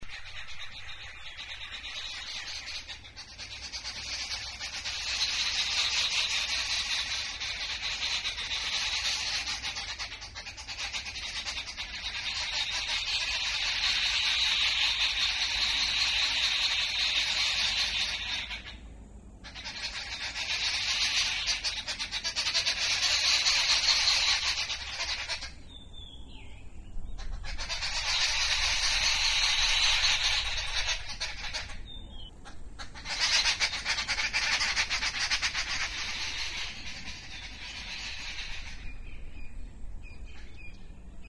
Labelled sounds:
Arrow-marked Babbler (Turdoides jardineii)
- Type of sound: call
- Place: Hoedspruit, South Africa
- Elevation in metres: 520
- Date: 2009-11-22 07:10